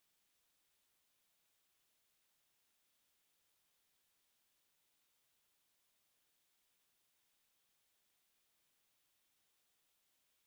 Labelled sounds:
Savannah Sparrow (Passerculus sandwichensis)
- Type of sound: call